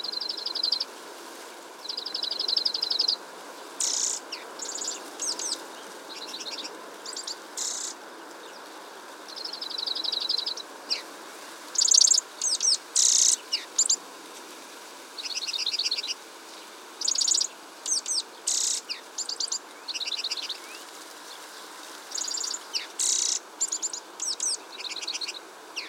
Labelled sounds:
Dark-eyed Junco (Junco hyemalis)
- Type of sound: song